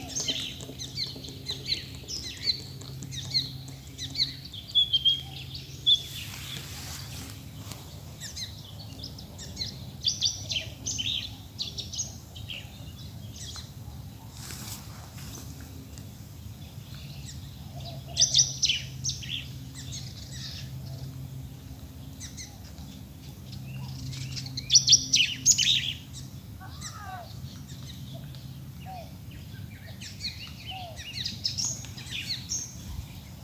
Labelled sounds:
White-throated Honeyeater (Melithreptus albogularis)
- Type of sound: call, song
- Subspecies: albogularis
- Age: adult
- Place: Lee Point, Darwin Municipality, Northern Territory, Australia
- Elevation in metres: 10
- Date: 2021-07-22 08:58